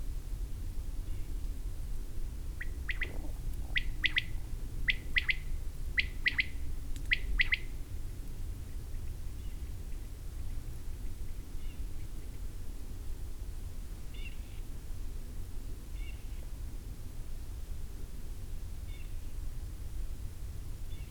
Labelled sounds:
Common Quail (Coturnix coturnix)
- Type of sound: song
- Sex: male
- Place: Ryedale District (near Helperthorpe), North Yorkshire, England, United Kingdom
- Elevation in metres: 80
- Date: 2011-06-25 22:28